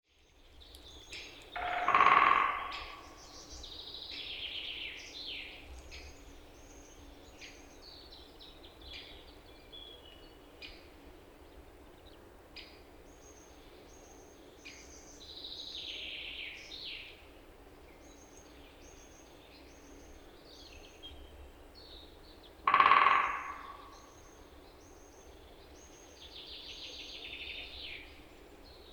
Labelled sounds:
Great Spotted Woodpecker (Dendrocopos major)
- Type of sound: drumming
- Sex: male
- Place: Gmina Iłowo-Osada (near Iłowo-Osada), działdowski, warmińsko-mazurskie, Poland
- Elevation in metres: 170
- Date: 2014-04-25 08:00